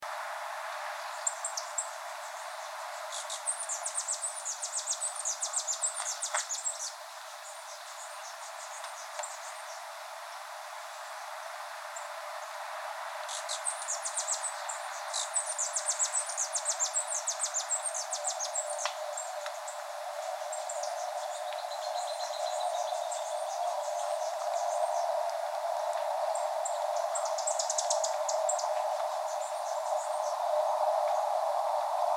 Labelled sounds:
Blue-backed Conebill (Conirostrum sitticolor)
- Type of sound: song
- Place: Reserva Yanacocha, Volcan Pichincha, Pichincha, Ecuador
- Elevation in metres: 3500
- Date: 2014-07-02 07:30